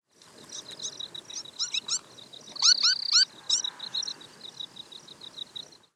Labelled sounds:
Orange Chat (Epthianura aurifrons)
- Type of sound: call
- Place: Tibooburra, Unincorporated Far West, New South Wales, Australia
- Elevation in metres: 120
- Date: 2020-08-28 18:00